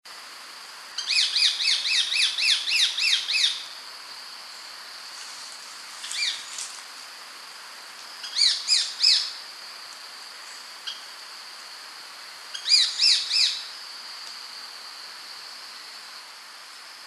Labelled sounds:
White-collared Foliage-gleaner (Anabazenops fuscus)
- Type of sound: call
- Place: Rio Gomes, Sertão de Barra do Una, São Sebastião, São Paulo, Brazil
- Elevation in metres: 250
- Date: 2017-03-25 10:00
- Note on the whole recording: DCB 732-11